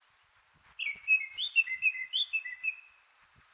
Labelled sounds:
Baltimore Oriole (Icterus galbula)
- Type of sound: song
- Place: Tusket, Nova Scotia, Canada
- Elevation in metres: 10
- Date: 2016-06-03 10:00